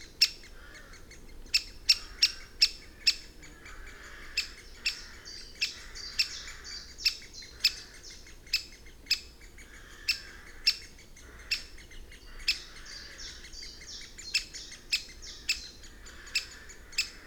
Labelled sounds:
Great Spotted Woodpecker (Dendrocopos major)